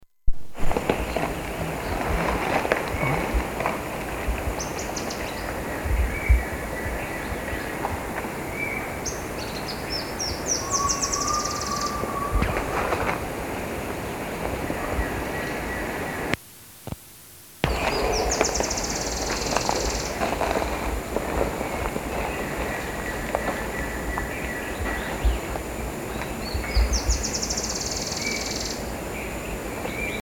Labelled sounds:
Chestnut-shouldered Antwren (Euchrepomis humeralis)
- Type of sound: call, song
- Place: Manu Wildlife Centre, Madre de Dios, Peru
- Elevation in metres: 320
- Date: 2000-10-18 15:40